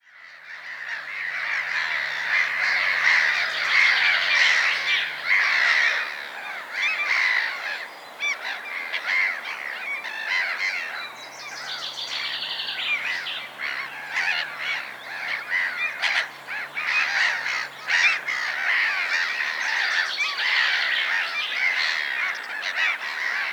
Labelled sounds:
Black-headed Gull (Chroicocephalus ridibundus)
- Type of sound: call
- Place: Östersundom, Helsinki, Uusimaa, Finland
- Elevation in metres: 0
- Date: 2021-04-22 10:30
- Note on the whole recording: Sounds from a flock of 90 birds